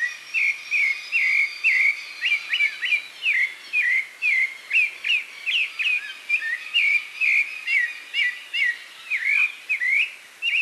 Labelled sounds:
Pale-breasted Thrush (Turdus leucomelas)
- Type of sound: song